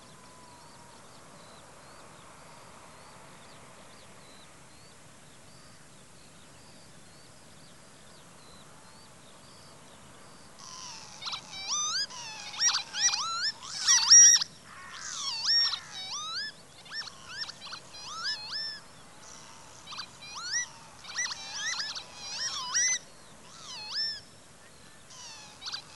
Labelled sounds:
Northern Lapwing (Vanellus vanellus)
- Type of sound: nocturnal flight call